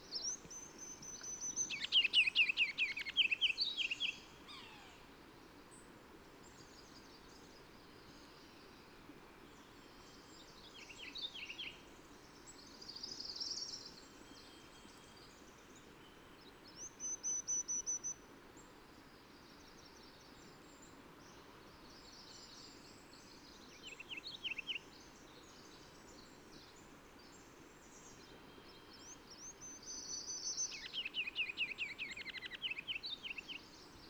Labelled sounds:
Ruby-crowned Kinglet (Corthylio calendula)
- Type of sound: song
- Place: John Prince Research Forest, Canada
- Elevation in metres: 750
- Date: 2022-05-13 07:00